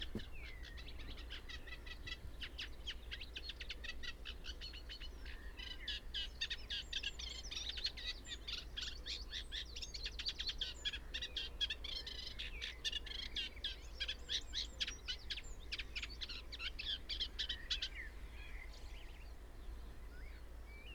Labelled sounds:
Eurasian Reed Warbler (Acrocephalus scirpaceus)
- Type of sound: song
- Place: Ryedale District, (near Helperthorpe), North Yorkshire, England, United Kingdom
- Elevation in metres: 80
- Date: 2021-06-16 08:29